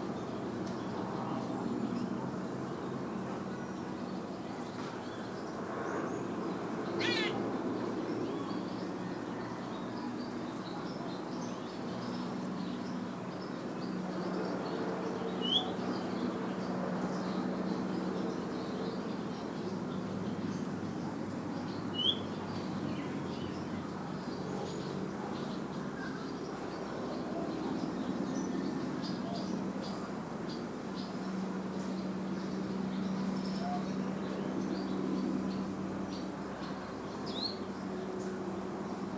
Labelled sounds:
Black-vented Oriole (Icterus wagleri)